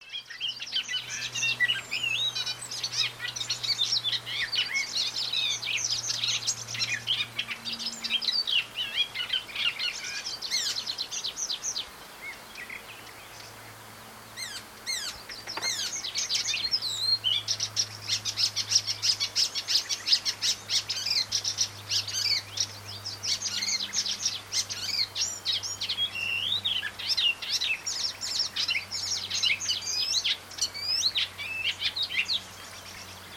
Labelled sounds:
Icterine Warbler (Hippolais icterina)
- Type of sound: song
- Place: Iška Loka, Ig, Ljubljana, Slovenia
- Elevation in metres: 300
- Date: 2023-05-07 11:00